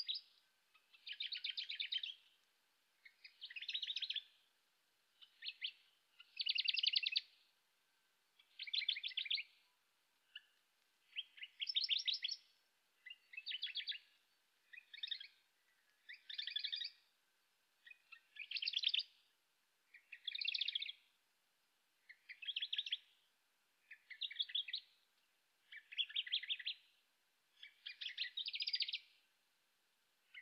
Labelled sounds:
Radde's Warbler (Phylloscopus schwarzi)
- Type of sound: song